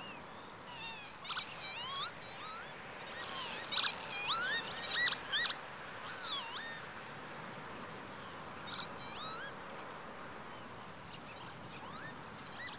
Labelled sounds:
Northern Lapwing (Vanellus vanellus)
- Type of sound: nocturnal flight call